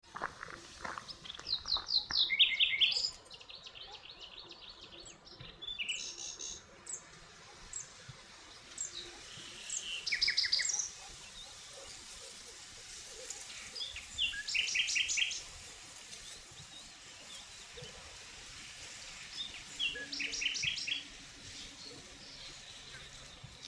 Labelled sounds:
Common Nightingale (Luscinia megarhynchos)
- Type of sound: song
- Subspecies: megarhynchos
- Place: Delta del Llobregat, Barcelona, Spain
- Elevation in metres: 0
- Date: 2020-06-12 10:30